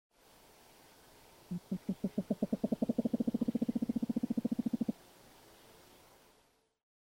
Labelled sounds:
Plumbeous Rail (Pardirallus sanguinolentus)
- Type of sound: call
- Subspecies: sanguinolentus
- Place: Laguna del dique Itiyuro (rio Carapari), Tartagal, Salta, Argentina
- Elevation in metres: 1